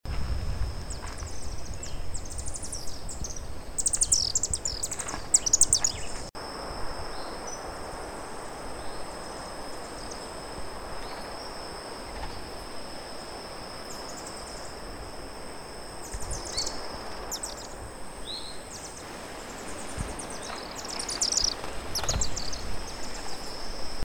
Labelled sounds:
Band-rumped Swift (Chaetura spinicaudus)
- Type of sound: call, song
- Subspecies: aetherodroma
- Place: Altos del Torreón, Altos de Cerro Azul, Panama
- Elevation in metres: 800
- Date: 2015-05-11 18:00
- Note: A small flock of 8-10 birds swooping low towards dusk